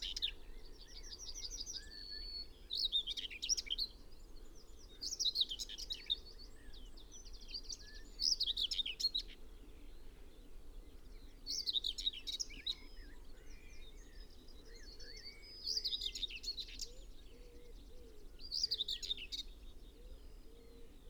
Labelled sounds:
Common Whitethroat (Curruca communis)
- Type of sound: song
- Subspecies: communis
- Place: Ryedale District (near Helperthorpe), North Yorkshire, England, United Kingdom
- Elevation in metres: 80
- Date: 2022-06-16 05:56